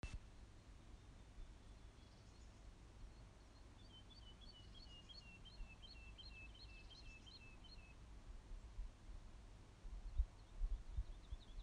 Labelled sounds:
Woodlark (Lullula arborea)
- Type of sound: song
- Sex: male
- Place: Uppsala, Uppsala län, Sweden
- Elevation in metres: 20
- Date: 2020-03-22 09:00